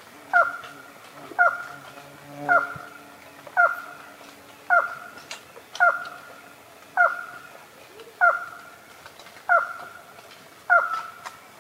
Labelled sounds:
Cryptic Forest Falcon (Micrastur mintoni)
- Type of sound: song